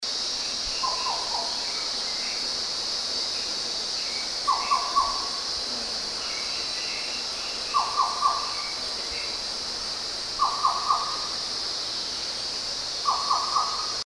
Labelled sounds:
Madagascar Cuckoo (Cuculus rochii)
- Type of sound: call
- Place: Berenty Reserve, Toliara Prov., Madagascar
- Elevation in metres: 160
- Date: 2013-12-11 10:30